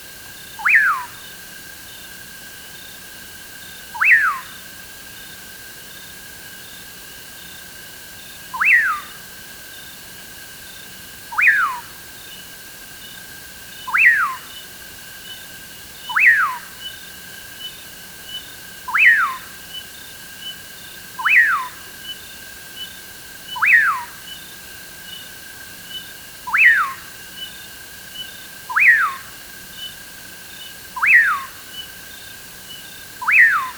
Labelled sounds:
Pauraque (Nyctidromus albicollis)
- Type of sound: song
- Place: Bremen-Cuchillas, Vereda Cruces, Filandia, Quindío, Colombia
- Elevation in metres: 1890
- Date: 2009-06-16 19:30